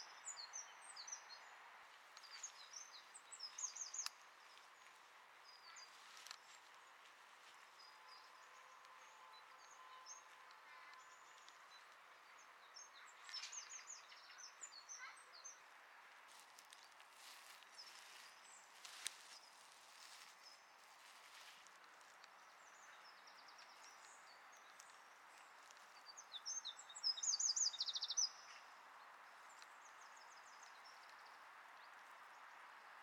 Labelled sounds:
Eurasian Wren (Troglodytes troglodytes)
- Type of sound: song